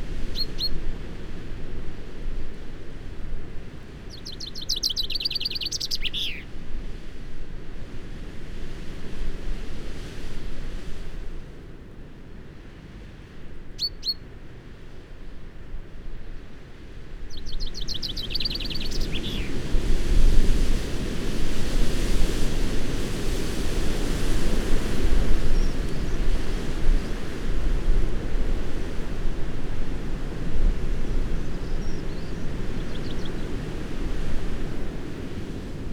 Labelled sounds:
Common Chaffinch (Fringilla coelebs)